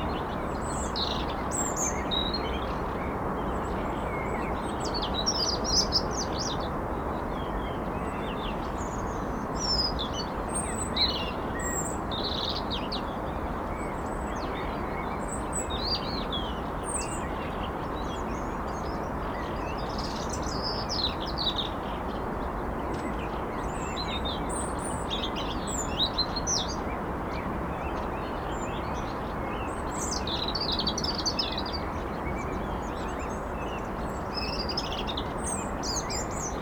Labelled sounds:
European Robin (Erithacus rubecula)
- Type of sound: song